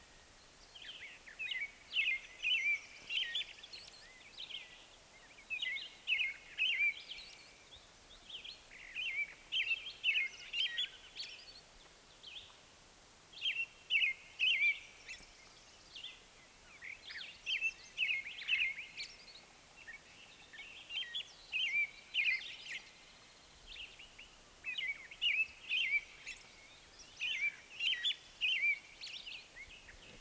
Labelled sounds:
American Robin (Turdus migratorius)
- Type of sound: song
- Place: Kawartha Lakes (near Kirkfield), Kawartha Lakes, Ontario, Canada
- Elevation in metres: 280
- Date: 2023-05-25 08:00